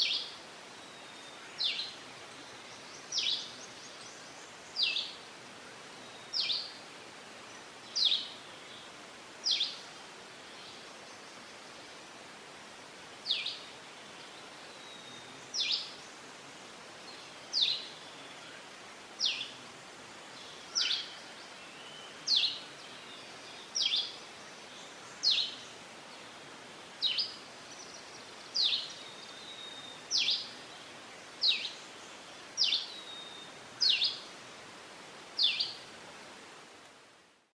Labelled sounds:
Chivi Vireo (Vireo chivi)
- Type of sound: song